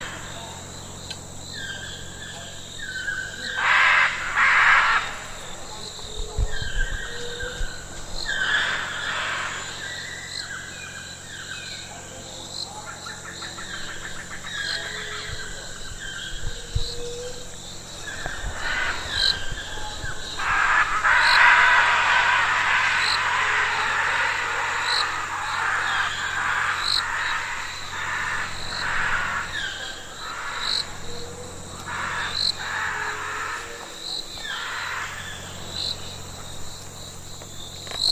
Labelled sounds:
Scarlet Macaw (Ara macao)
- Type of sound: call
- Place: Gulfo Dulce (area), Costa Rica
- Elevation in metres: 0